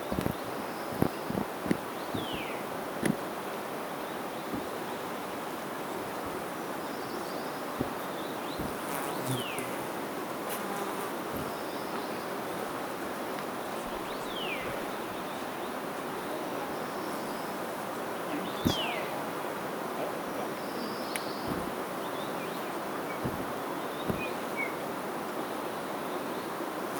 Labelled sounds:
White-eared Sibia (Heterophasia auricularis)
- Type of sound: song
- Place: Taiwan, Chiayi County, Taiwan Province
- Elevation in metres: 2900
- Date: 2019-06-21 10:52